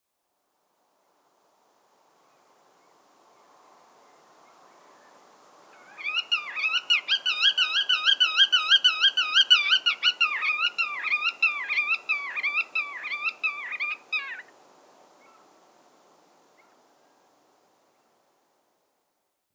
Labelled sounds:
Black-tailed Godwit (Limosa limosa)
- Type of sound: flight call, nocturnal flight call, song
- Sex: male
- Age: adult
- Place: Ida Gerhard, Netherlands
- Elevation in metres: 10
- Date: 2022-03-22 22:19